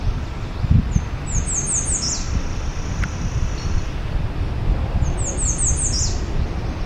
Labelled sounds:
American Redstart (Setophaga ruticilla)
- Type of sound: song
- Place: Ile Sainte-Hélène, Canada
- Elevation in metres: 10
- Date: 2015-05-25 09:00